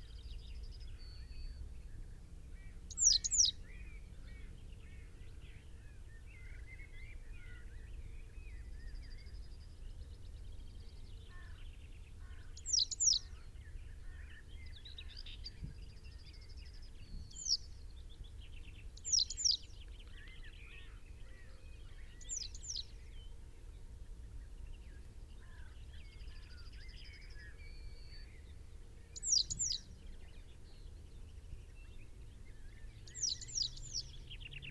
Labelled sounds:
Western Yellow Wagtail (Motacilla flava)
- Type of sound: call